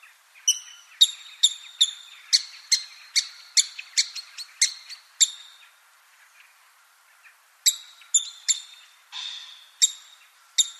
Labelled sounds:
Water Rail (Rallus aquaticus)
- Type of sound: call